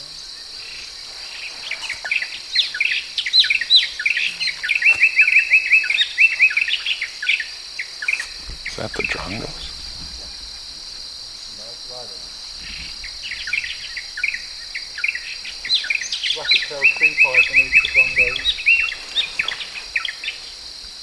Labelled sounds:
Bronzed Drongo (Dicrurus aeneus)
- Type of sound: call, song
- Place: Tmat Boey, Preah Vihear Province, Cambodia
- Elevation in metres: 70
- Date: 2015-02-07 09:00